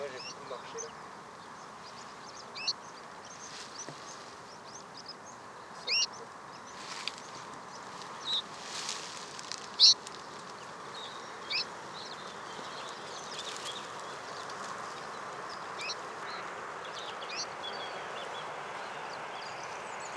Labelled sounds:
Common Reed Bunting (Emberiza schoeniclus)
- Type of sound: aberrant, flight call
- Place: Biscarrosse, Landes, Nouvelle-Aquitaine, France
- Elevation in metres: 20
- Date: 2019-10-27 08:00